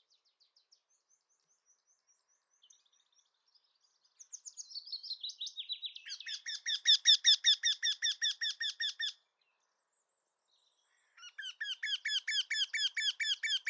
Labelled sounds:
Eurasian Wryneck (Jynx torquilla)